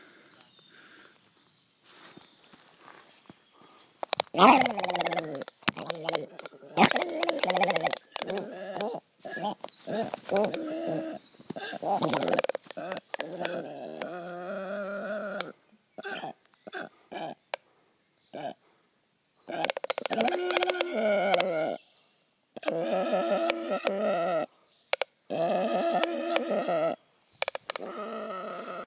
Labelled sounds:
Black Stork (Ciconia nigra)
- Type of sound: alarm call
- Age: juvenile
- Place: Grevenmacher, Grevenmacher, Grevenmacher, Luxembourg
- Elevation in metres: 300
- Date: 2015-06-06 10:00
- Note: defensive call and beak clapping of juvenile (5 weeks old) just before ringing (human disturbance at nest)